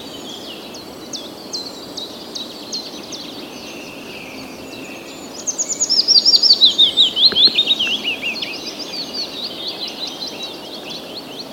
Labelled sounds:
Willow Warbler (Phylloscopus trochilus)
- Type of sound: song